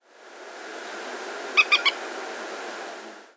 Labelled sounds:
Common Moorhen (Gallinula chloropus)
- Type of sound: flight call
- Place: Tychy Hetmańska (near Tychy), Tychy, śląskie, Poland
- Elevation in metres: 260
- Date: 2019-04-07 00:00
- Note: Nocturnal recording in the city, high pass filter 350 Hz, ZOOM H1n